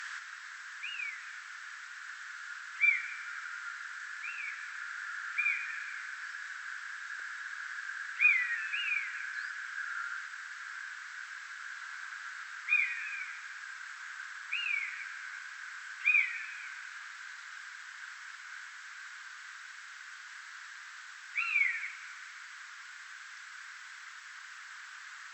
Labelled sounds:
Eurasian Jay (Garrulus glandarius)
- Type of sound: call
- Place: Siebentischwald, Augsburg, Bavarian Swabia, Bavaria(katta 1), Germany
- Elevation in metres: 500
- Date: 2016-02-12 11:30
- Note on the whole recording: "buzzard call" -- in mixed forest -- sound was trapped